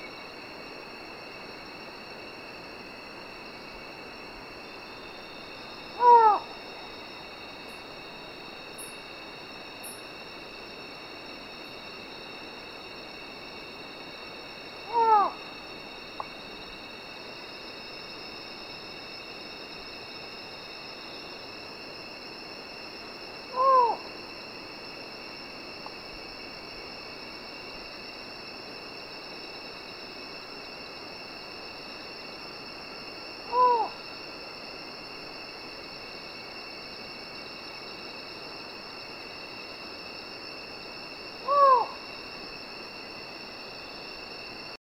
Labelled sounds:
Collared Forest Falcon (Micrastur semitorquatus)
- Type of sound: call